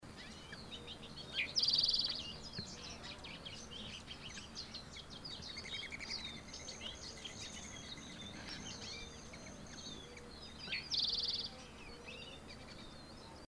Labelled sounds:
Spotted Towhee (Pipilo maculatus)
- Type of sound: song
- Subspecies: montanus
- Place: Portal, Arizona, United States
- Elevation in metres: 1400
- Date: 2011-06-10 18:46